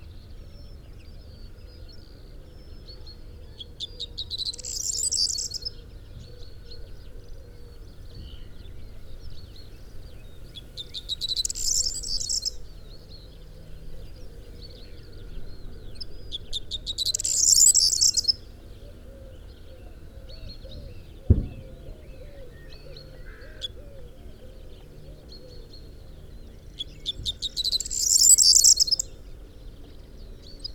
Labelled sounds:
Corn Bunting (Emberiza calandra)
- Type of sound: song